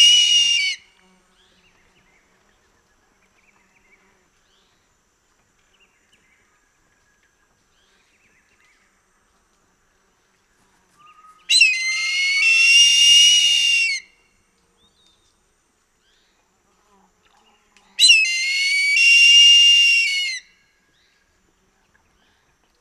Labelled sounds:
Black-collared Hawk (Busarellus nigricollis)
- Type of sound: call